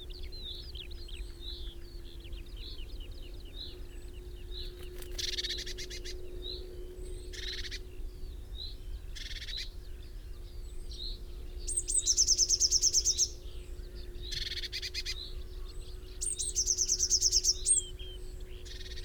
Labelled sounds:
Eurasian Blue Tit (Cyanistes caeruleus)
- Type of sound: call